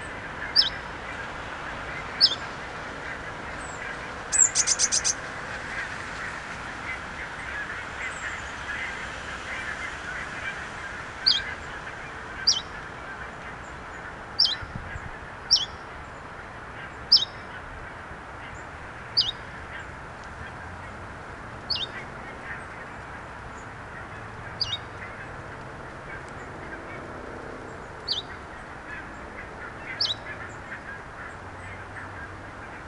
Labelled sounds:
Common Chiffchaff (Phylloscopus collybita)
- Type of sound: call